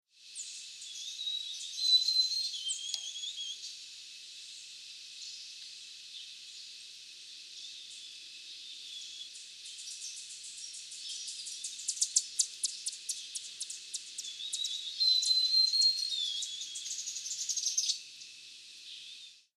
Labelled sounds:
Cinnamon Becard (Pachyramphus cinnamomeus)
- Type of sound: song
- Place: La Selva biological station, Heredia, Costa Rica
- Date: 2010-03-14 10:00
- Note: (Background: Golden-hooded Tanager)